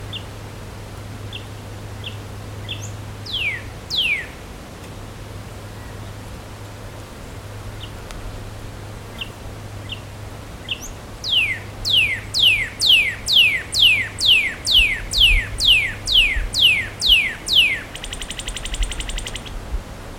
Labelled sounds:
Northern Cardinal (Cardinalis cardinalis)
- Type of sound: song
- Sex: male
- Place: Bill Williams River National Wildlife Refuge--gate to Kohen Ranch, La Paz County, Arizona, United States
- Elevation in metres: 160
- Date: 2019-04-15 16:08
- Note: Same bird as XC475879 and XC475881